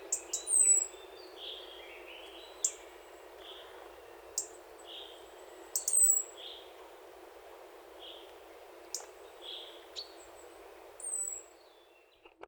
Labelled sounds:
European Robin (Erithacus rubecula)
- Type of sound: alarm call